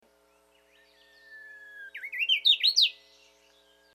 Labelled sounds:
Philippine Bush Warbler (Horornis seebohmi)
- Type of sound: song
- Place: Luzon; Mt. Polis, Philippines
- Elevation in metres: 1900
- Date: 2010-04-12